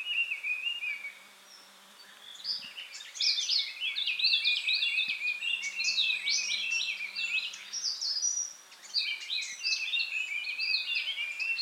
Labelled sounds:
Lompobattang Leaf Warbler (Phylloscopus sarasinorum)